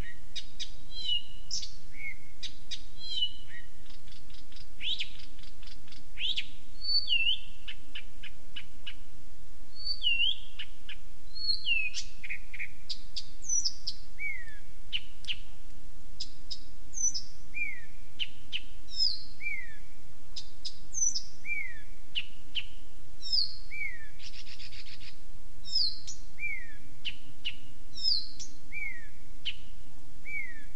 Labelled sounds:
Blyth's Reed Warbler (Acrocephalus dumetorum)
- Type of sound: song